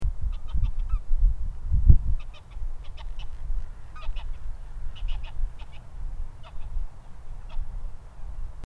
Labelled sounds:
Greater White-fronted Goose (Anser albifrons)
- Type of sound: flight call
- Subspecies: albifrons
- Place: Great Britain, Rutland, England, United Kingdom
- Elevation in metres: 90
- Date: 2020-01-23 14:00
- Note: Flight calls from flock of six birds (2 ads, 4 juvs); this flock was not very vocal